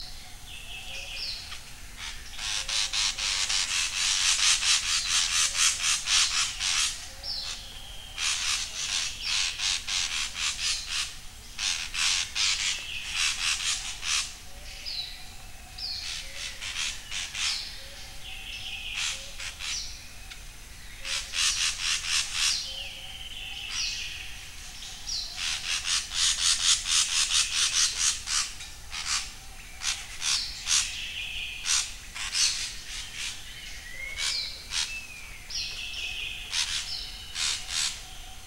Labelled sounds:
Red-throated Ant Tanager (Habia fuscicauda)
- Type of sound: call
- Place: Bonampak, Chiapas, Mexico
- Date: 2003-04-11 08:00
- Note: ID certainty 100%. (Archiv. tape 164 side A track 2 seq. B)